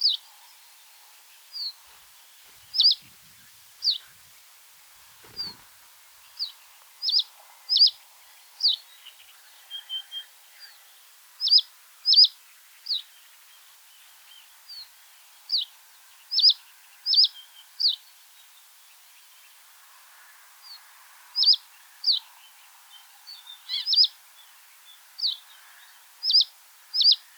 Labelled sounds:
Common Reed Bunting (Emberiza schoeniclus)
- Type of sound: call